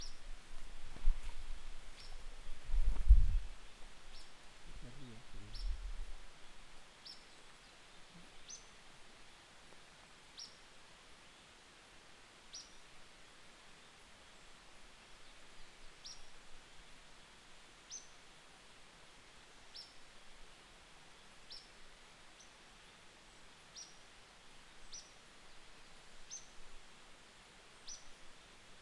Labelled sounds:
Acadian Flycatcher (Empidonax virescens)
- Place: Villamaría, Caldas, Colombia
- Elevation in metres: 2300
- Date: 2021-02-26 07:30